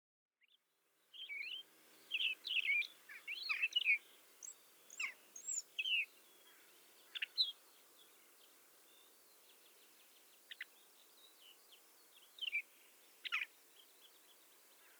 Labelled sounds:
Lapland Longspur (Calcarius lapponicus)
- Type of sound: call, song
- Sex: female, male
- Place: Helgøya, Ringsaker, Hedmark, Norway
- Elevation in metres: 280
- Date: 2018-04-15 11:36
- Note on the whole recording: Migratory pair